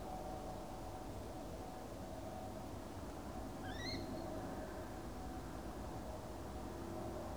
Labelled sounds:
Little Grebe (Tachybaptus ruficollis)
- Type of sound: call, flight call, nocturnal flight call
- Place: Arrondissement de la Rochelle (near Saint-Xandre), Charente-Maritime, Nouvelle-Aquitaine, France
- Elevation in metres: 20
- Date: 2023-11-25 01:46